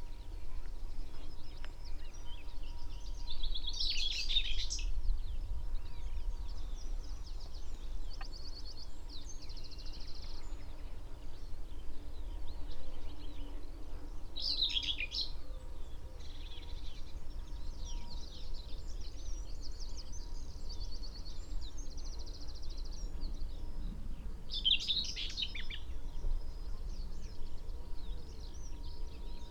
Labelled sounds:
Common Whitethroat (Curruca communis)
- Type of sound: song